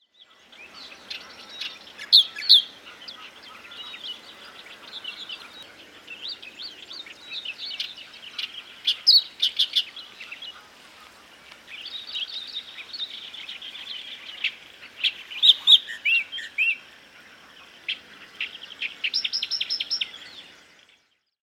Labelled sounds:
Australian Reed Warbler (Acrocephalus australis)
- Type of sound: song
- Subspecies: australis
- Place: Pitt Town Bottoms, New South Wales, Australia
- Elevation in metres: 10
- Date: 2013-10-23 18:00